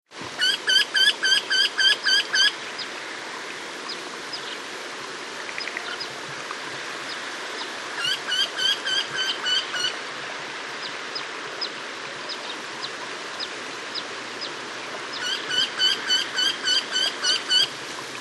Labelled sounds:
Red-throated Wryneck (Jynx ruficollis)
- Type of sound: song
- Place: Underberg, South Africa
- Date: 2007-01-01
- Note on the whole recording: Strong stream in background